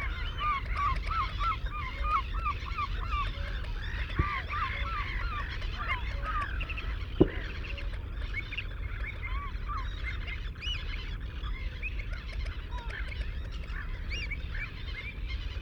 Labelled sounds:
Pied Avocet (Recurvirostra avosetta)